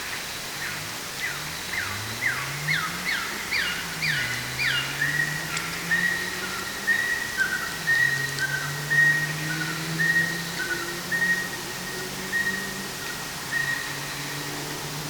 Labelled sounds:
Eurasian Pygmy Owl (Glaucidium passerinum)
- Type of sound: call, song
- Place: Gisslaren, Uppland, Sweden
- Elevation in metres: 30
- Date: 2021-02-28 17:22